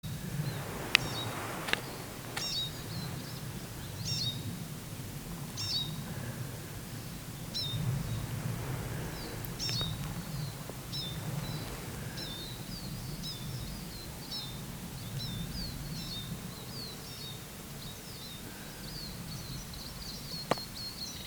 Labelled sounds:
Eurasian Siskin (Spinus spinus)
- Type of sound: call, flight call
- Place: Volzhsky District, Mari El Republic, Russian Federation
- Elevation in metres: 80
- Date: 2015-04-05 08:00